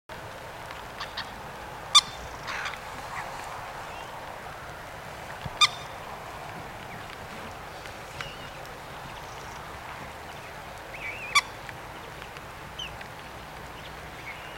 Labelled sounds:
Common Moorhen (Gallinula chloropus)
- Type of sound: begging call
- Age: juvenile
- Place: Sandwich Bay, Kent, England, United Kingdom
- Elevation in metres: 0
- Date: 2015-08-11 08:00
- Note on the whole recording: Adult and large juvenile food-begging